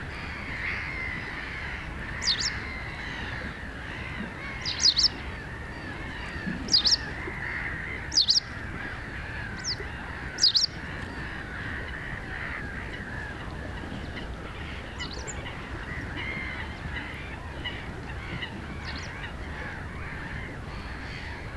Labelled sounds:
White Wagtail (Motacilla alba)
- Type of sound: call
- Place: Rheindelta: Neuer Rhein Mündung, Lagune, Hard, Vorarlberg, Austria
- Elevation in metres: 400
- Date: 2021-03-12 09:00